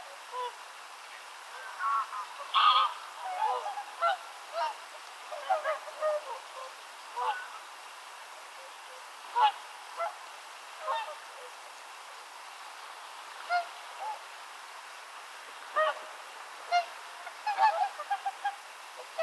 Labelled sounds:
Whooper Swan (Cygnus cygnus)